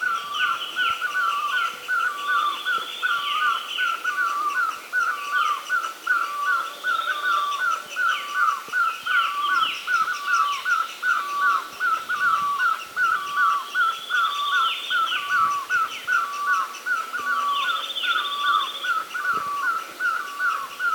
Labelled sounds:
Great Barbet (Psilopogon virens)
- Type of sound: call
- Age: adult
- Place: Lay Shi (near Tigun), Hkamti, Sagaing Region, Myanmar
- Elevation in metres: 1500
- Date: 2012-03-17 16:30